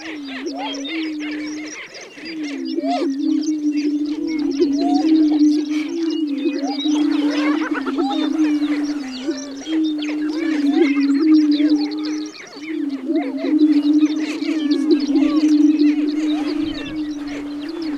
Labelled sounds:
Greater Prairie Chicken (Tympanuchus cupido)